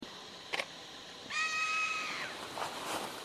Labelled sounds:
Black Caracara (Daptrius ater)
- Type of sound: alarm call, call
- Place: El Triunfo, Pastaza, Pastaza, Ecuador
- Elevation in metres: 900
- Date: 2019-02-28 07:24